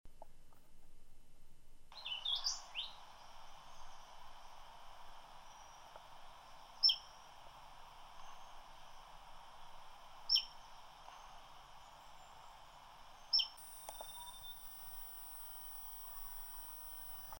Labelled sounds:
Javan Tesia (Tesia superciliaris)
- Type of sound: call
- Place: Cibodas, Java, Indonesia
- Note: The three single notes are the Tesia. Not sure about the first phrase, which may also be the bird. sound taken off a video